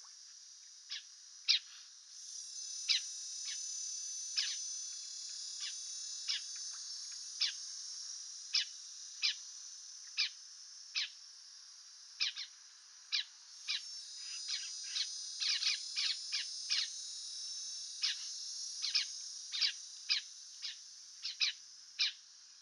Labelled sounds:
White-throated Towhee (Melozone albicollis)
- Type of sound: call